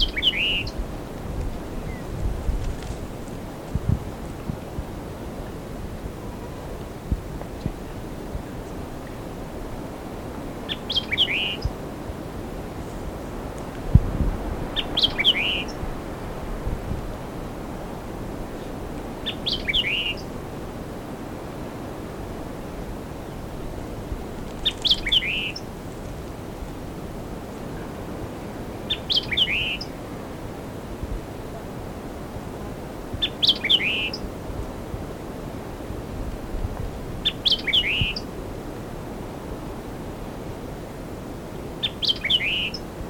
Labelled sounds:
White-eyed Vireo (Vireo griseus)
- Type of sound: song